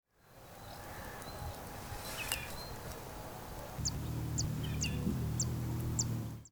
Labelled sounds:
Common Greenshank (Tringa nebularia)
- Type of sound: call
- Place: Acquapendente, Province of Viterbo, Lazio, Italy
- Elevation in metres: 240
- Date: 2022-08-14 08:00